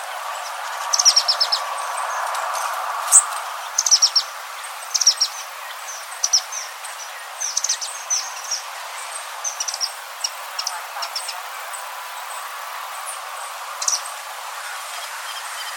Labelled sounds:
Orange-cheeked Waxbill (Estrilda melpoda)
- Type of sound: call